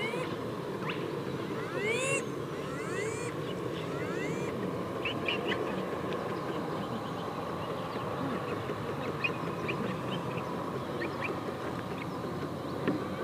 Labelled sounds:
Common Pochard (Aythya ferina)
- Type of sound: song and calls of males and females